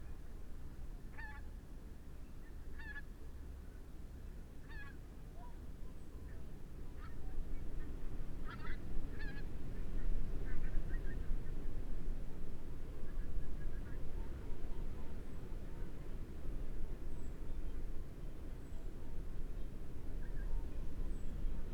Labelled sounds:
Pink-footed Goose (Anser brachyrhynchus)
- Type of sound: call, flight call
- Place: Ruthwell, Dumfries and Galloway, Scotland, United Kingdom
- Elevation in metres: 10
- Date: 2022-02-03 07:45